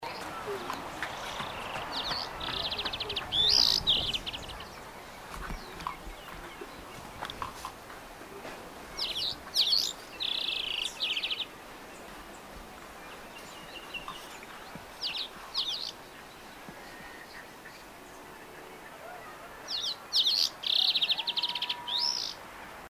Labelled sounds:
Littoral Rock Thrush (Monticola imerina)
- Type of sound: song
- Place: Anakao, Madagascar
- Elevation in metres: 0
- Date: 2013-12-26 11:00